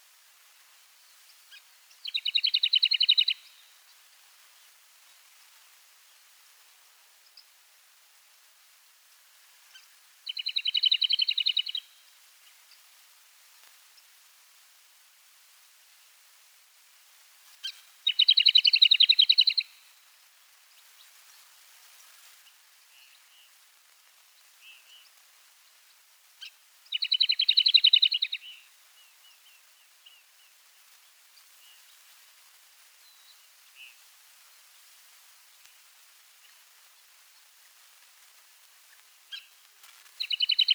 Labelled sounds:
Canyon Towhee (Melozone fusca)
- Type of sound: song